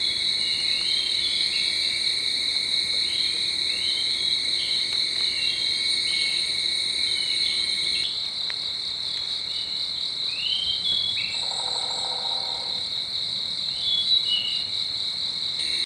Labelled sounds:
White-backed Woodpecker (Dendrocopos leucotos)
- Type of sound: drumming